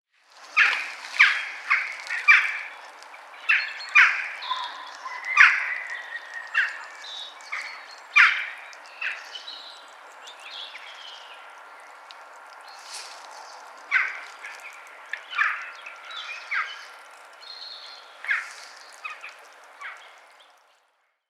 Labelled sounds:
Western Jackdaw (Coloeus monedula)
- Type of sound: song
- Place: Tiptree, Essex, England, United Kingdom
- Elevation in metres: 30
- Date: 2016-03-30 18:00